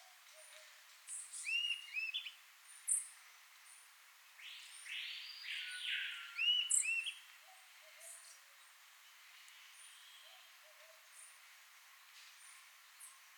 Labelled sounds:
Yungas Tyrannulet (Phyllomyias weedeni)